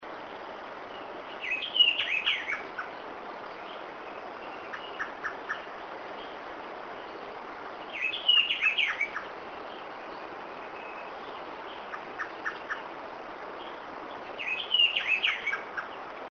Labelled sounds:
Rufous-browed Peppershrike (Cyclarhis gujanensis)
- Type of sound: song
- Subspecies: virenticeps
- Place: Parque Nacional Podocarpus, San Francisco, Zamora Chinchipe, Ecuador
- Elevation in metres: 2140
- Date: 2010-03-02 09:00